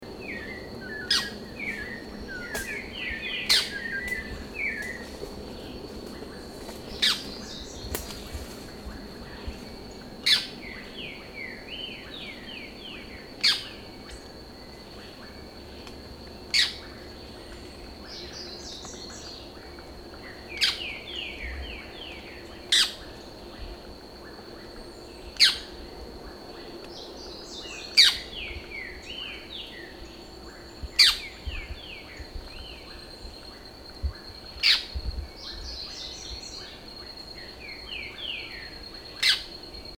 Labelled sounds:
Canebrake Groundcreeper (Clibanornis dendrocolaptoides)
- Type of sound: call
- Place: Palmeira, Paraná, Brazil
- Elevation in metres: 900
- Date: 2021-01-08 19:30